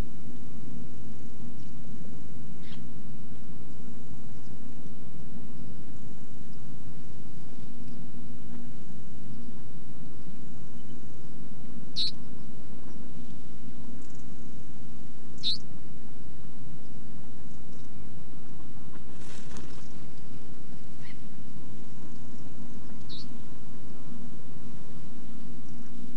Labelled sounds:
Common Reed Bunting (Emberiza schoeniclus)
- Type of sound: flight call